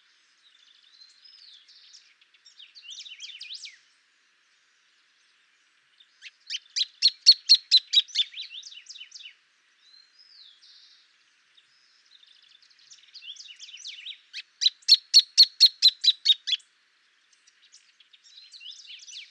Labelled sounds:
Spot-breasted Thornbird (Phacellodomus maculipectus)
- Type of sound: song